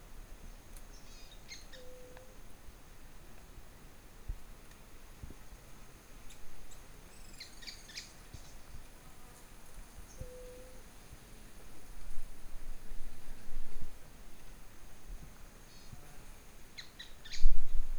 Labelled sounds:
Necklaced Spinetail (Synallaxis stictothorax)
- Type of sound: call
- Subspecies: stictothorax
- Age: adult
- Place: Puna, subida al cerro Zambapala, Guayaquil, Guayas, Ecuador
- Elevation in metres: 40
- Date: 2016-07-17 07:30
- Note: in xeric scrub; four individuals were counter-calling and interacting